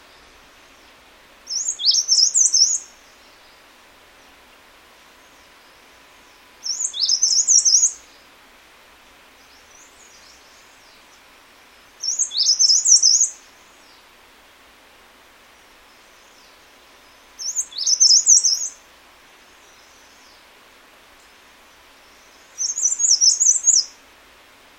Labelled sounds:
Kloss's Leaf Warbler (Phylloscopus ogilviegranti)
- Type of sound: song
- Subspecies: disturbans
- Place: Longcanggou, Yingjing, Sichuan, China
- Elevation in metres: 1800
- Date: 2015-06-09 16:30